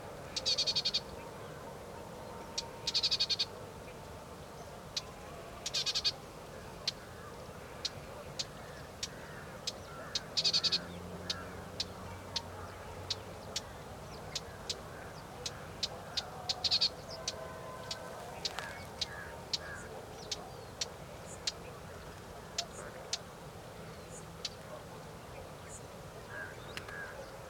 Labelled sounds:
Lesser Whitethroat (Curruca curruca)
- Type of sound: call
- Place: Deolali, Nashik, Maharashtra, India
- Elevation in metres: 550
- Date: 2018-11-16 07:00